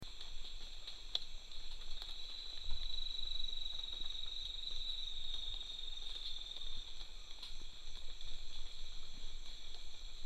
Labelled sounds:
Semicollared Puffbird (Malacoptila semicincta)
- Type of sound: song
- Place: Porto Velho, Rondônia, Brazil
- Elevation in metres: 100
- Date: 2014-11-27 07:00